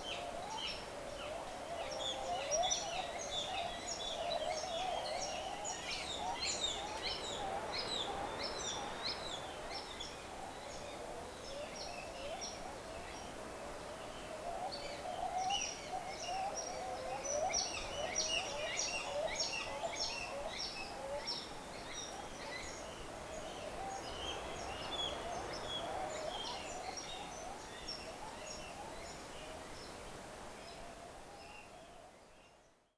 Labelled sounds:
Grey-faced Petrel (Pterodroma gouldi)
- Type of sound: flight call